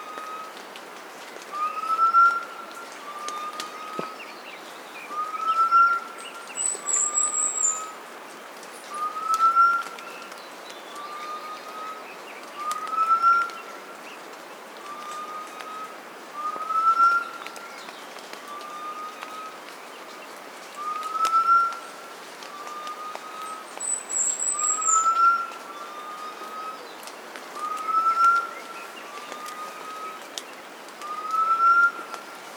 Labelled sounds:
White-necklaced Partridge (Arborophila gingica)
- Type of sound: call